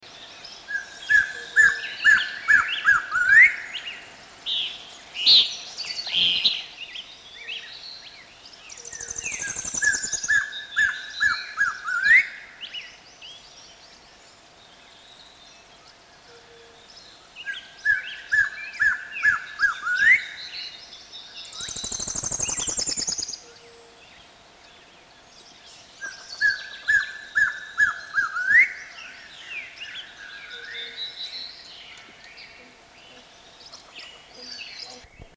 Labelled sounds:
Watkins's Antpitta (Grallaria watkinsi)
- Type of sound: song
- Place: near Sozoranga, Loja, Ecuador
- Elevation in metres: 1000
- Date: 1991-02-05